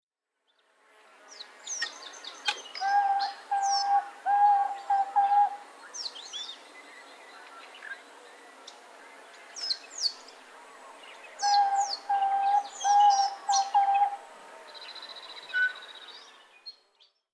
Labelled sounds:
Diamond Dove (Geopelia cuneata)
- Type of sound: song
- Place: Bowra Station, near Cunnamulla, Queensland, Australia
- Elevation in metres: 200
- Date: 2015-10-14 10:00